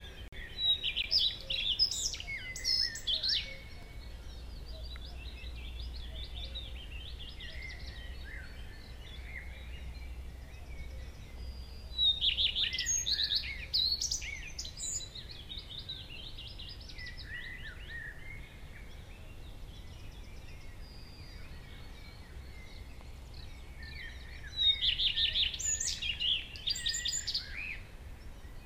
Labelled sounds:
Common Redstart (Phoenicurus phoenicurus)
- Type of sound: song
- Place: Oder-Spree (near Spreenhagen), Brandenburg, Germany
- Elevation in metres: 40
- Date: 2014-06-01 04:40